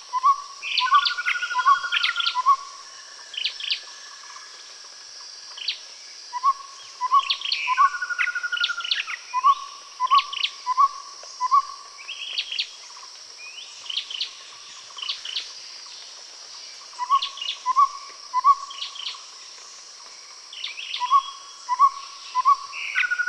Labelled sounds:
Chestnut-rumped Babbler (Stachyris maculata)
- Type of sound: song